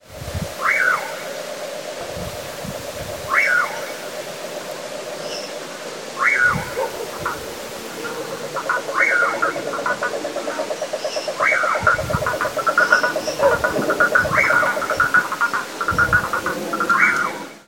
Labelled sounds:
Pauraque (Nyctidromus albicollis)
- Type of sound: song
- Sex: male
- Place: São Francisco Xavier, São José dos Campos, São Paulo state, Brazil
- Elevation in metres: 1300
- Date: 2013-08-22 21:00
- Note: Bird singing near the farm house. In a open area